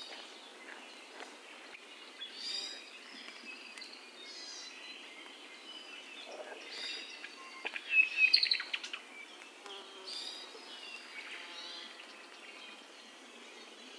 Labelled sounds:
Apapane (Himatione sanguinea)
- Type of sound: song